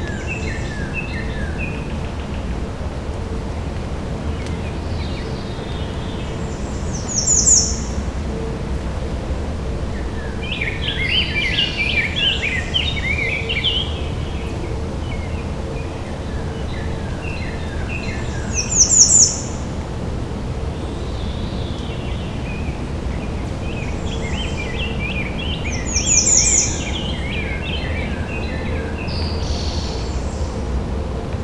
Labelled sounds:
Rose-breasted Grosbeak (Pheucticus ludovicianus)
- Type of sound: song